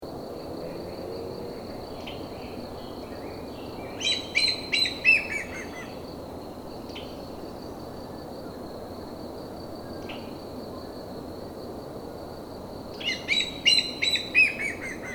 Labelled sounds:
Common Black Hawk (Buteogallus anthracinus)
- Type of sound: call
- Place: Albuquerque, New Mexico, United States
- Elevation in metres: 1500
- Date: 2017-06-10 07:31
- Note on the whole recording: Location generalized as these birds were near a nest. Most of the calls are made by one bird, but the other flew in and at one point both were calling. They were in a Cottonwood grove near the Rio Grande